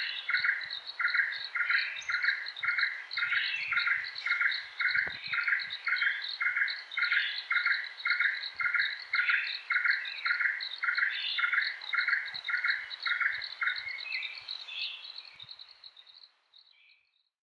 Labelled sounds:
Blue-eared Barbet (Psilopogon duvaucelii)
- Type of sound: song